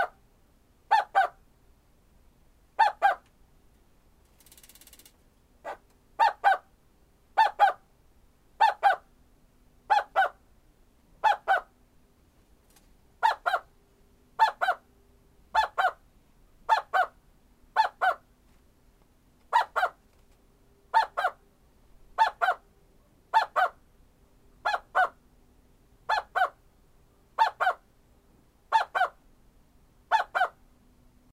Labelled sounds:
Oriental Cuckoo (Cuculus optatus)
- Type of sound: song